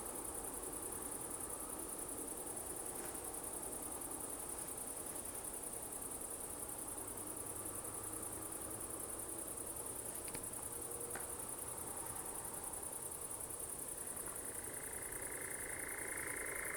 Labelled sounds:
European Nightjar (Caprimulgus europaeus)
- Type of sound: song